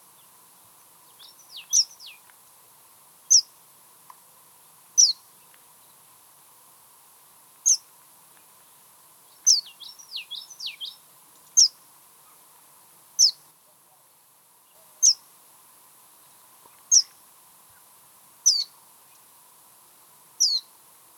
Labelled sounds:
Verdin (Auriparus flaviceps)
- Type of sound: call